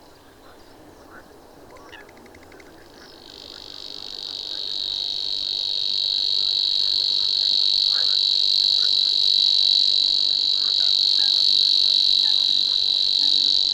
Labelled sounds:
Savi's Warbler (Locustella luscinioides)
- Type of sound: song
- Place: Saint-Vigor-d'Ymonville, Seine-Maritime, Normandie, France
- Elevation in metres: 0
- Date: 2019-04-22 06:00